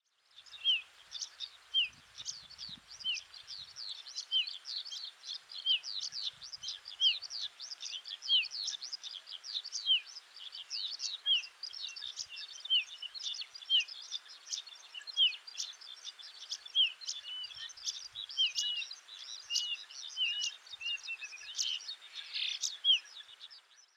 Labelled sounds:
Pied Bush Chat (Saxicola caprata)
- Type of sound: call
- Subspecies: burmanicus
- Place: That Luang lake & fields, Vientiane Prefecture, Laos
- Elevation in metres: 160
- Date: 2021-04-20 08:00